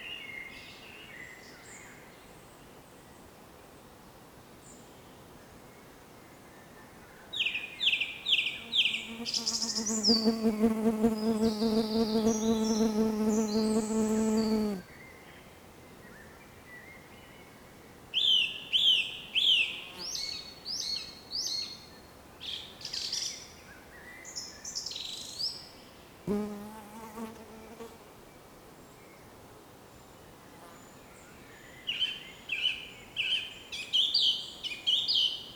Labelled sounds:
Song Thrush (Turdus philomelos)
- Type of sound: song